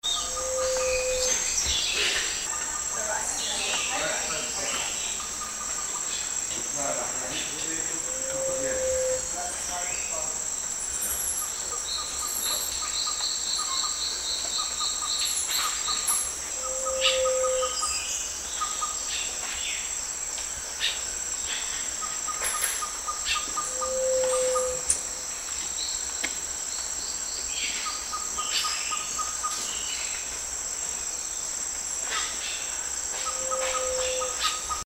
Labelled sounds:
Grey-chested Dove (Leptotila cassinii)
- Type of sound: call
- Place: Bosque del Rio Tigre Lodge, Osa Peninsula, Costa Rica
- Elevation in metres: 100
- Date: 2012-07-02
- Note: Some gaps edited to get rid of intrusive sounds. At the edge of the forest surrounding the lodge